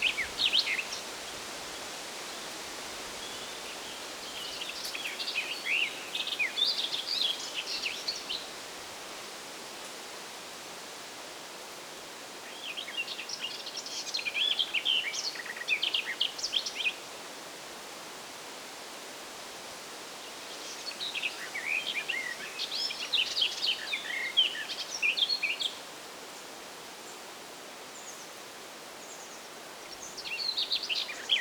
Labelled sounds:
Garden Warbler (Sylvia borin)